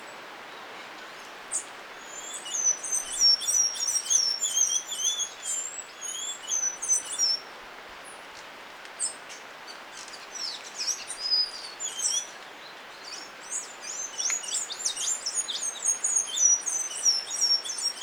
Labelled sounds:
Palm Tanager (Thraupis palmarum)
- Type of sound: song
- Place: Finca La Garantía, Vereda Brisas del Tonce, Chameza, Casanare, Colombia
- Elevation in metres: 1500
- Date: 2015-04-10 08:20
- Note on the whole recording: ID accurancy: 100%. Habitat: low montane second growth forest. Distance to mic: 20 m. Tascam DR-100MKII Reference: 150410_0044